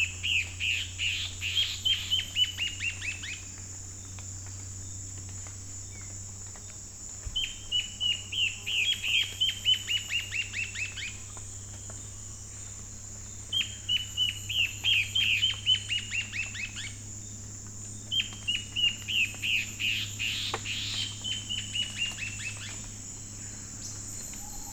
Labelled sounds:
Peruvian Warbling Antbird (Hypocnemis peruviana)
- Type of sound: song